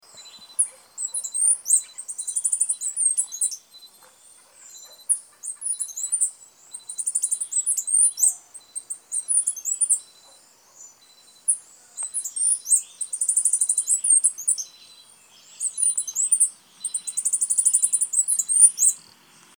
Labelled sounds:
Costa Rican Brushfinch (Arremon costaricensis)
- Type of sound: song
- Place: San Vito, Puntarenas, Costa Rica
- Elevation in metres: 1200
- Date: 2019-02-12